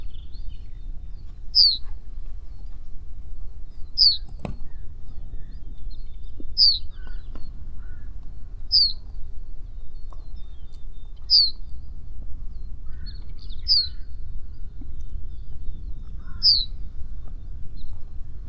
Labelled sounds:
Pine Bunting (Emberiza leucocephalos)
- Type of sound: call
- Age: adult
- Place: Bogdain Khid, Bayanzu'rx, Ulaanbaatar, Mongolia
- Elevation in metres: 1700
- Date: 2023-05-22 05:45